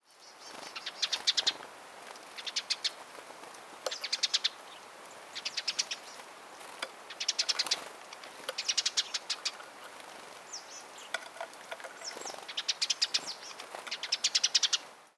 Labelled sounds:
Eurasian Tree Sparrow (Passer montanus)
- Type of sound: call
- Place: Järveküla, Viljandi Parish, Viljandi maakond, Estonia
- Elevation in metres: 50
- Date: 2024-01-20 10:30
- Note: "Rattling" calls